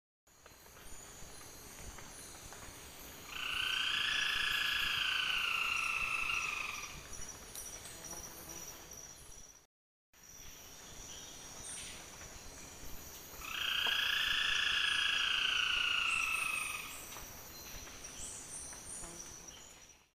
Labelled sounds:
Plain-brown Woodcreeper (Dendrocincla fuliginosa)
- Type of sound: song
- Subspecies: fuliginosa
- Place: near km26, road N1, Kourou, French Guiana
- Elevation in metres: 20
- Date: 2009-11-06 06:15